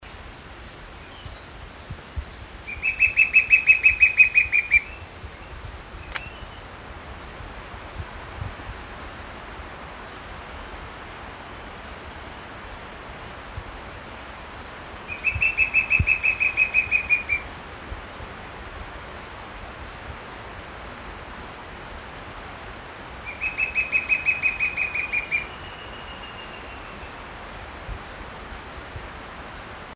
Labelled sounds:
Western Fire-eye (Pyriglena maura)
- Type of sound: song
- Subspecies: castanoptera
- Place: Zamora-Chinchipe: Filo de Chumbiriatza, tepui 4.5 km SW Las Orchideas, above "Cabañas Yankuam", Nangaritza Valley, Ecuador
- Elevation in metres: 1550
- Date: 2007-04-10 06:15
- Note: Presumed pair. Humid forest